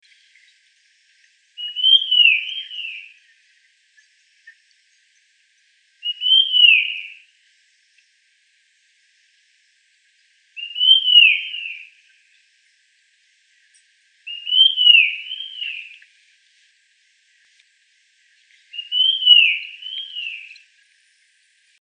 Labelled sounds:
Puff-throated Babbler (Pellorneum ruficeps)
- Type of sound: song
- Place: Xishuangbanna, Yunnan, China
- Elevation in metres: 600
- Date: 2021-11-04 16:52